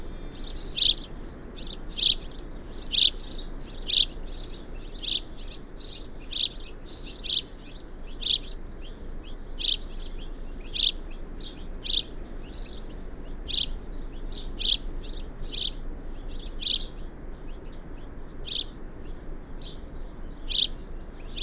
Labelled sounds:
House Sparrow (Passer domesticus)
- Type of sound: call
- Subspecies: domesticus
- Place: Kilchoman, Argyll and Bute, Scotland, United Kingdom
- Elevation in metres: 40
- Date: 2018-05-20 08:10
- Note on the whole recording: House sparrow call ... not filtered ... parabolic ... background noise